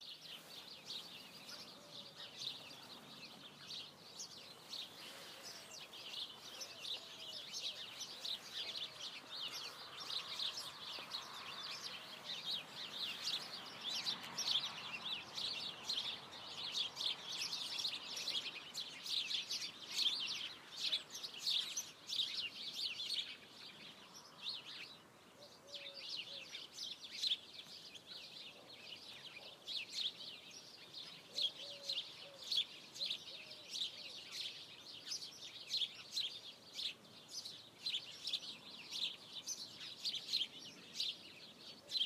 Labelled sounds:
House Sparrow (Passer domesticus)
- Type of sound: alarm call, call
- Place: Rochford District (near Great Wakering), Essex, England, United Kingdom
- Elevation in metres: 0
- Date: 2017-03-03 15:00
- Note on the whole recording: A flock of circa 40 house sparrows loafing in thick vegetation during late afternoon. Blackbird alarm 'blabbing' once, collared dove singing in the background